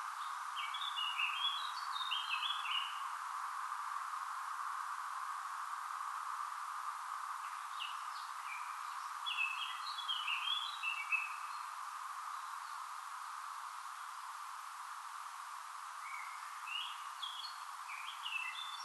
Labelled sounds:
Eurasian Blackcap (Sylvia atricapilla)
- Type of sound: song